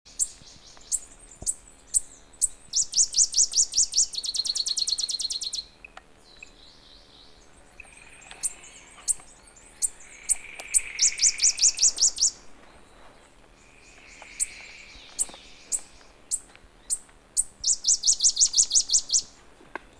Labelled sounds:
Black-fronted Brushfinch (Atlapetes nigrifrons)
- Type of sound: song
- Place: Manuare, Cesar, Colombia
- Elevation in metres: 1700
- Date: 2014-07-31 00:00